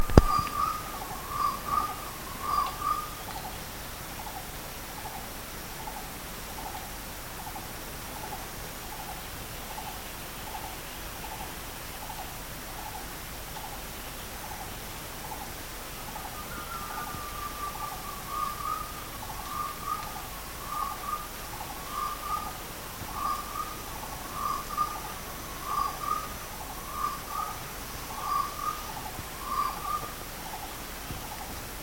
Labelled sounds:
Green-legged Partridge (Tropicoperdix chloropus)
- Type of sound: song
- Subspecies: merlini
- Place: Vu Qang, Ha Tinh Province, Vietnam
- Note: Previously published on AVoCet as AV4839. Certainty: 100%. ID determined by: not specifically indicated; recordist normally sees birds recorded and indicates if any question; similar to XC 35886 from Vietnam. GPS: Threatened Birds of Asia. Recorded 08-12 Jun 1994